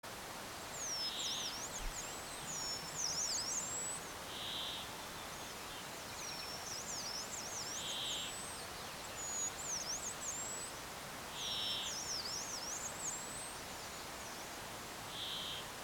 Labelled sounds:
Yellow-browed Warbler (Phylloscopus inornatus)
- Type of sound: song
- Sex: male
- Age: adult
- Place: Momskiy Natsional'nyy Ulus, Sakha Republic, Russian Federation
- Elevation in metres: 440
- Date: 2021-06-14 15:00